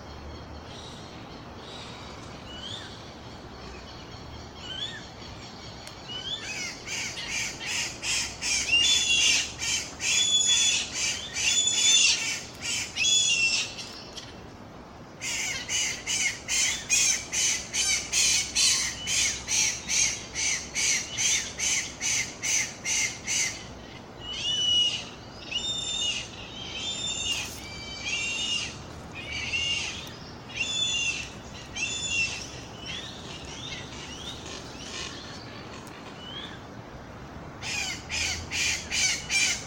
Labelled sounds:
Yellow-headed Caracara (Milvago chimachima)